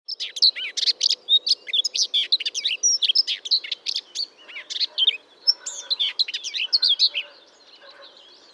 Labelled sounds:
Common Whitethroat (Curruca communis)
- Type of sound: song
- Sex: male
- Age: adult
- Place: Geel, Antwerpen, Vlaanderen, Belgium
- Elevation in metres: 10
- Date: 2020-05-07 08:40